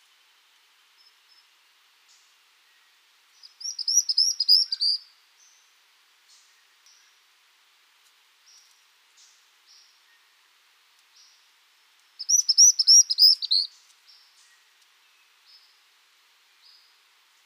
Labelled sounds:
Squamate Antbird (Myrmoderus squamosus)
- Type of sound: song